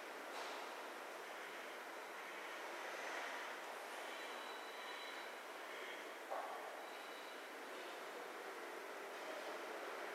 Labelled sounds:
Hooded Crow (Corvus cornix)